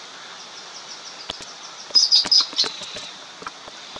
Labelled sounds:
Marquesan Monarch (Pomarea mendozae)
- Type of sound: begging call, call
- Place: Southern Group, Marquesas Islands, France
- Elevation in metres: 220
- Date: 2018-09-30 10:00